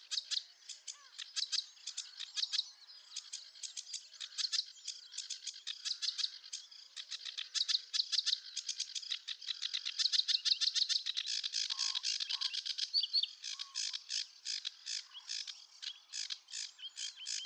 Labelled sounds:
Sedge Warbler (Acrocephalus schoenobaenus)
- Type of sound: song